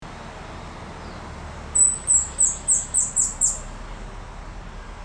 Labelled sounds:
Cinnamon Hummingbird (Amazilia rutila)
- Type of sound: song
- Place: Santa Ana, Santa Ana., El Salvador
- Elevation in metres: 750
- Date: 2014-08-02 06:30